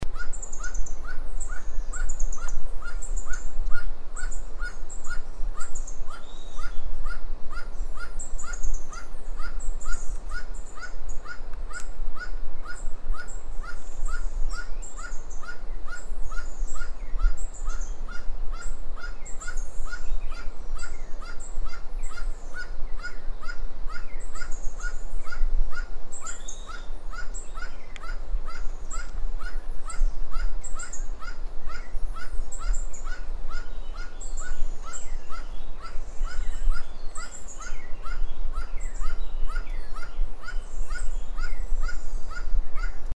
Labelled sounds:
Blue-throated Toucanet (Aulacorhynchus caeruleogularis)
- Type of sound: call
- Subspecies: caeruleogularis
- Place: Orosi, Cartago, Costa Rica
- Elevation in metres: 1600
- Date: 2009-07-06 12:00